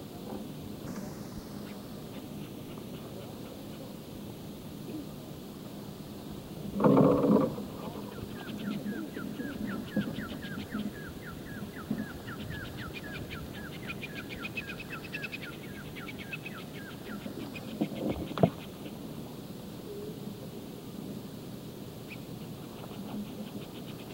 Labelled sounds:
Raja Shelduck (Radjah radjah)
- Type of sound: song